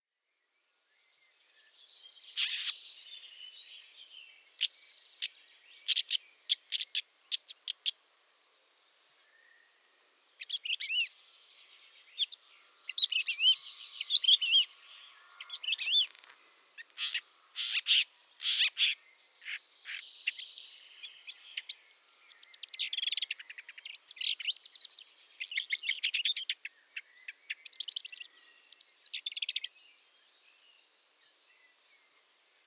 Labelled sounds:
Red-backed Shrike (Lanius collurio)
- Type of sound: call, song
- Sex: male
- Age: adult
- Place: Arnhem, Arnhem, Gelderland, Netherlands
- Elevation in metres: 0
- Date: 2021-05-13 18:32
- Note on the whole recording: This bird was mimicking all sorts of birds as Red-backed Shrikes tend to do. I noticed at least 28 species in these recordings (also see the other ones here)!!